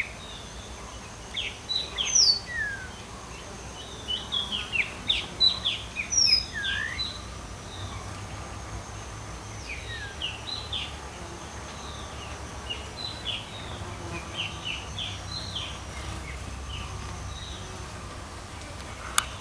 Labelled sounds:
White-bellied Blue Flycatcher (Cyornis pallidipes)